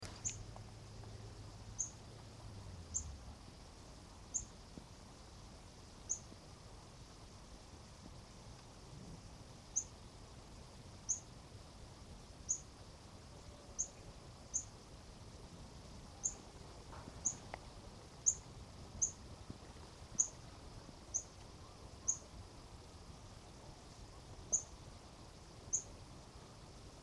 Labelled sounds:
Ashy-throated Warbler (Phylloscopus maculipennis)
- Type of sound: call
- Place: Pelling2Darap Rd, West Sikkim, Sikkim, India
- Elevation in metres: 1700
- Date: 2016-02-03 07:00